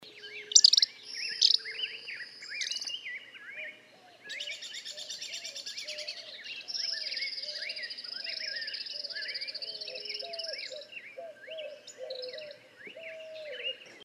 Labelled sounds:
Tropical Kingbird (Tyrannus melancholicus)
- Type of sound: call
- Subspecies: satrapa
- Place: Arroyo La Aduana, Álamos, Sonora, Mexico
- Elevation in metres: 500
- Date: 2018-07-23 05:35